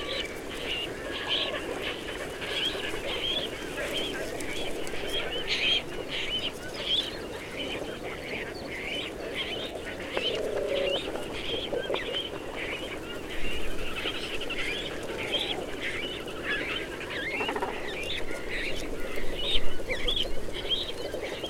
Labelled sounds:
Great Cormorant (Phalacrocorax carbo)